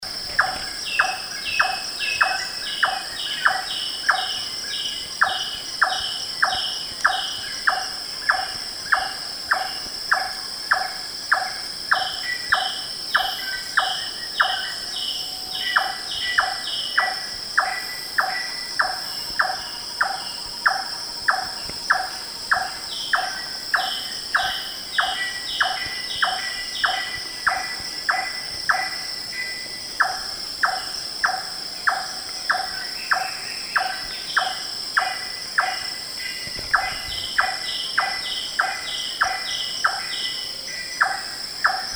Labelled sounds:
Large-tailed Nightjar (Caprimulgus macrurus)
- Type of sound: song
- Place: Dong Nai, Tân Phú, Đồng Nai, Vietnam
- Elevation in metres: 120
- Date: 2018-03-26 05:10